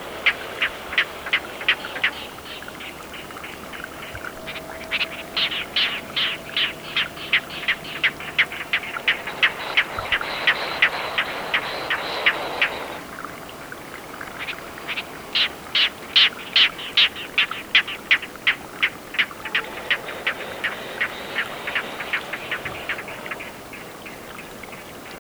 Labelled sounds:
Wood Snipe (Gallinago nemoricola)
- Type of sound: song